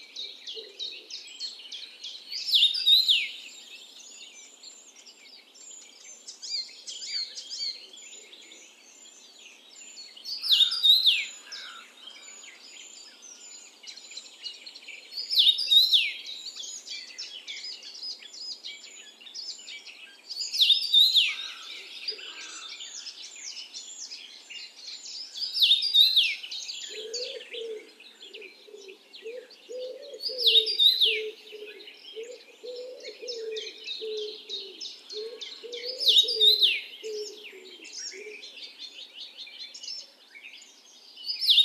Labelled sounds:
Common Rosefinch (Carpodacus erythrinus)
- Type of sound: song